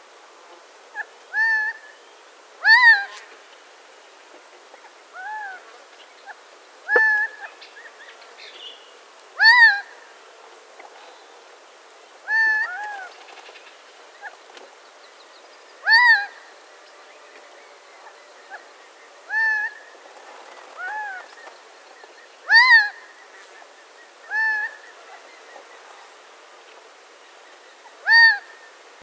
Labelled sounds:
Gambel's Quail (Callipepla gambelii)
- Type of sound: song